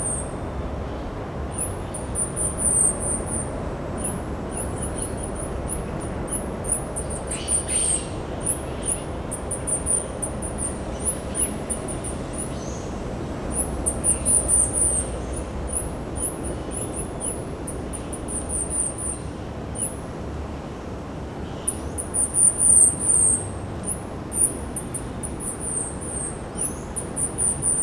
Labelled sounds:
Pectoral Sparrow (Arremon taciturnus)
- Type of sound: song